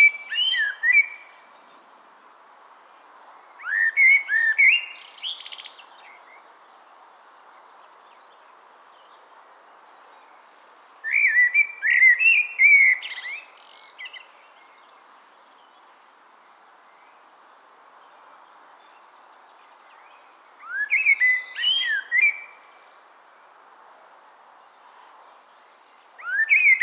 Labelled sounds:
Common Blackbird (Turdus merula)
- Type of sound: song